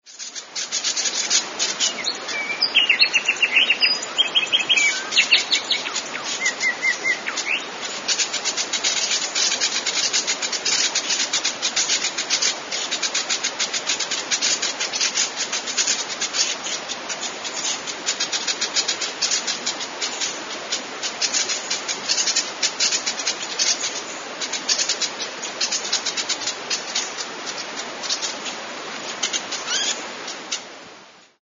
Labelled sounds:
Sepia-brown Wren (Cinnycerthia olivascens)
- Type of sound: alarm call, call
- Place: Río Blanco (Parte Alta), Cordillera del Cóndor, Ecuador
- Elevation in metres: 2100
- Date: 2017-09-12 16:30